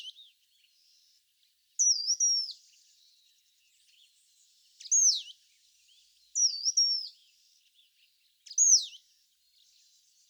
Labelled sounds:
Greenish Elaenia (Myiopagis viridicata)
- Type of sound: dawn song